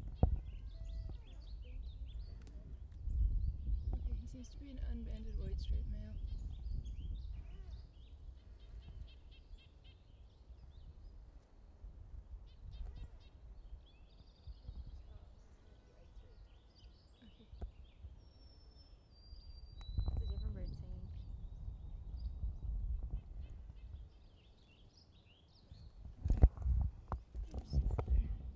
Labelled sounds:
White-throated Sparrow (Zonotrichia albicollis)